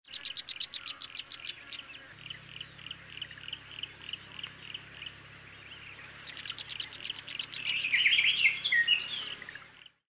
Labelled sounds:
White-headed Mousebird (Colius leucocephalus)
- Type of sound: call
- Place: Near Lembeni, Kilimanjaro, Tanzania
- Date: 2019-10-31 09:00